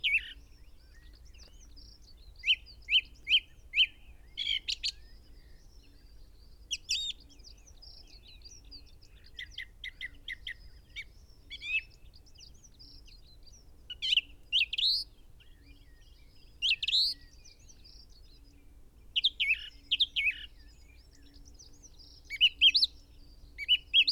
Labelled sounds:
Song Thrush (Turdus philomelos)
- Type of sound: song
- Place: Ryedale District (near Weaverthorpe), North Yorkshire, England, United Kingdom
- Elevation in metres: 90
- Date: 2016-03-11 06:34